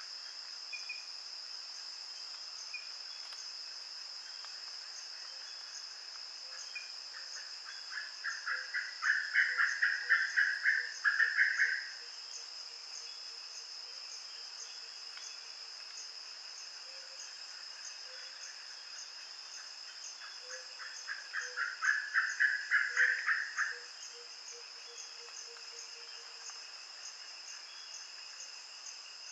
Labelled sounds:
Yellow-whiskered Greenbul (Eurillas latirostris)
- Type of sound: song